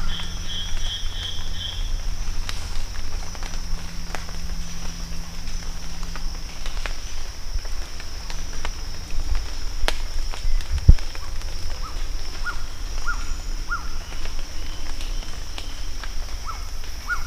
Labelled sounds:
Amazonian Trogon (Trogon ramonianus)
- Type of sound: song